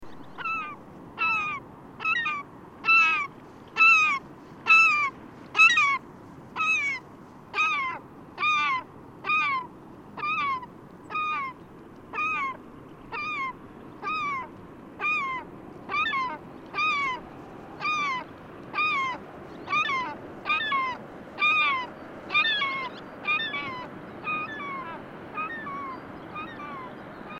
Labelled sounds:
Glaucous Gull (Larus hyperboreus)
- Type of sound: call
- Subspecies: barrovianus
- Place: Safety Sound, Nome Census Area, Alaska, United States
- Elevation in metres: 0
- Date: 2018-05-30 08:00
- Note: Adult calling (pair of Glaucous Gulls in small pond)